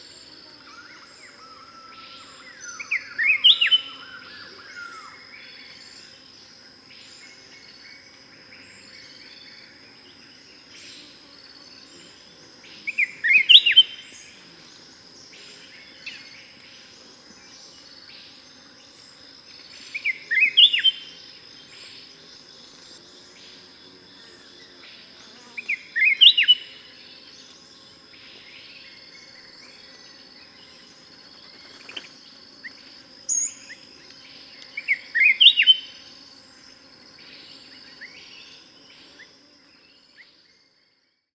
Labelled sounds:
Black-crested Bulbul (Rubigula flaviventris)
- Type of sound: song